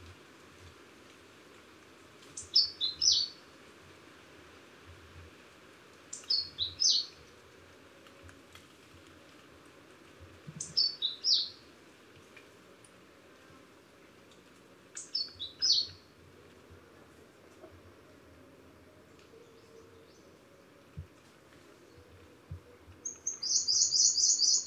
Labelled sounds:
Claudia's Leaf Warbler (Phylloscopus claudiae)
- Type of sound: Song and calls